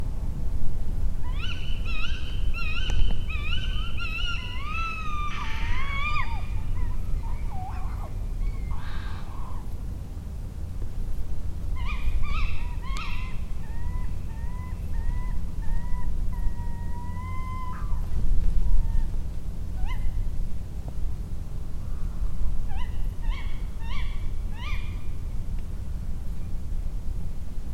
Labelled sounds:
Tawny Owl (Strix aluco)
- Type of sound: call
- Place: Fléron, Liège, Wallonie, Belgium
- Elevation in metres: 200
- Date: 2022-09-15 03:22